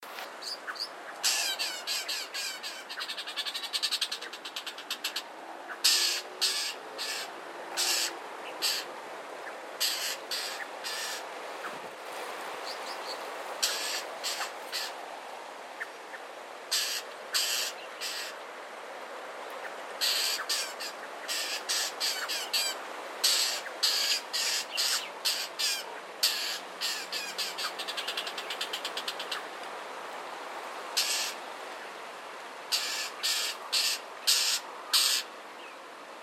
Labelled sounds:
Fork-tailed Drongo (Dicrurus adsimilis)
- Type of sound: alarm call
- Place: Grahamstown, Western District, Eastern Cape, South Africa
- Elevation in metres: 600
- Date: 2017-05-31 15:00
- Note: Drongo seen scolding a Grey Mongoose that was foraging under the tree it was sitting in, in a suburban garden at the start of winter